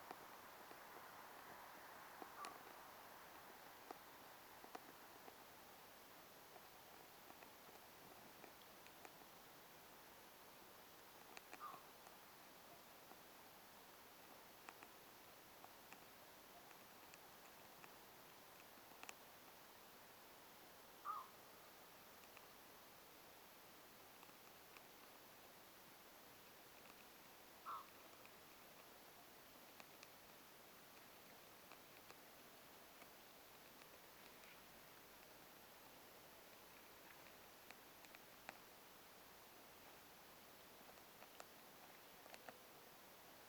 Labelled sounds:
Eurasian Bittern (Botaurus stellaris)
- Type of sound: flight call, nocturnal flight call
- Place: Gruszeczka, milicki, Województwo dolnośląskie, Poland
- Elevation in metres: 120
- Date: 2020-06-23 23:35
- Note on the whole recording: Comments: Nocturnal recording. Recording modifications: No edits. Recorded using Olympus LS-P1. Habitat (inc. vegetation and level): Pine stand in a forest of spruce and pine. Behaviour: N/A. Sex (with ID cues): N/A. Weather and other conditions: Partly cloudy night. Comments on other birds: None